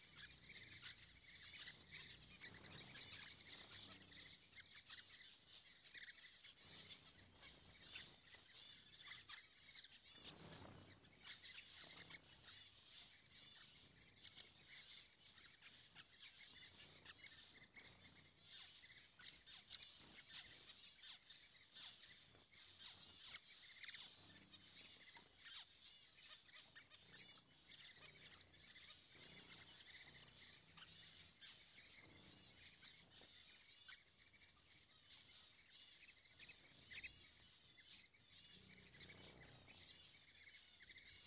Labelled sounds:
Painted Finch (Emblema pictum)